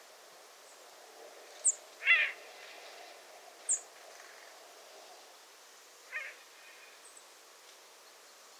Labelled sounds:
Eurasian Eagle-Owl (Bubo bubo)
- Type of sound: alarm call, call
- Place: Arrondissement d'Arles (near Saint-Rémy-de-Provence), Bouches-du-Rhone, Provence-Alpes-Côte d'Azur, France
- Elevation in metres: 260
- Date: 2022-02-12 18:00